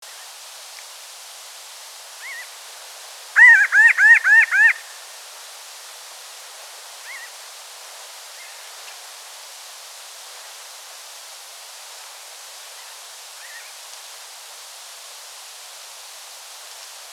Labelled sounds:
Pinyon Jay (Gymnorhinus cyanocephalus)
- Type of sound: call
- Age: adult
- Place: Flat Iron Trail, Deschutes County, Oregon, United States
- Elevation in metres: 1100
- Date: 2020-03-01 11:08